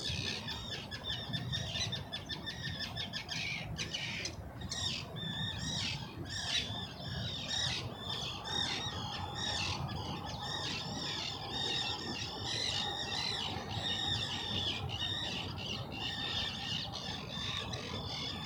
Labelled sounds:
Common Tern (Sterna hirundo)